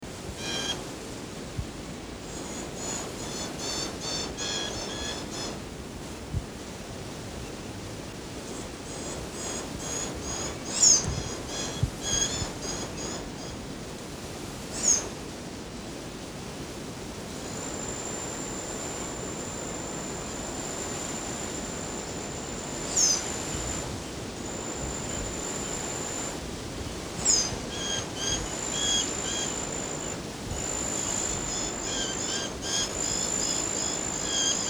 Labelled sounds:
Santa Cruz White-eye (Zosterops sanctaecrucis)
- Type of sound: call
- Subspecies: sanctaecrucis
- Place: near Lata, Nendo, Santa Cruz, Solomon Islands
- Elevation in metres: 100